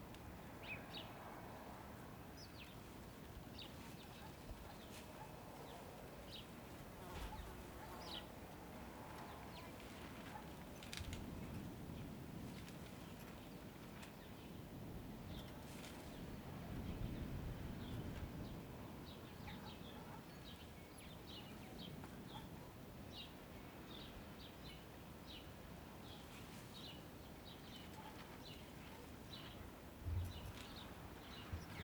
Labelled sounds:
House Sparrow (Passer domesticus)
- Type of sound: call